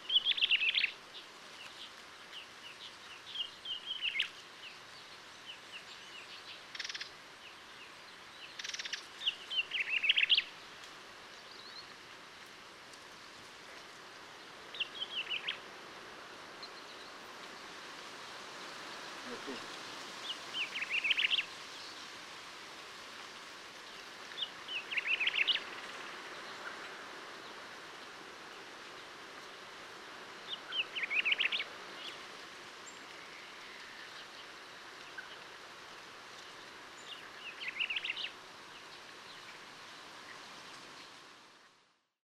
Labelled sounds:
Whistling Cisticola (Cisticola lateralis)